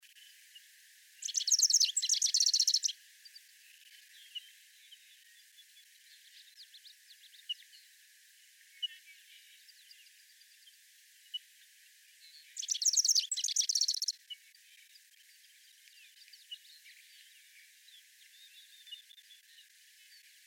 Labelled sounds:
Rufous-crowned Sparrow (Aimophila ruficeps)
- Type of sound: song
- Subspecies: canescens
- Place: Lake Hodges, San Diego, California, United States
- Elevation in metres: 120
- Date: 1995-04-09 08:15
- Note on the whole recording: Individual No 2 recorded today, 2nd recording of it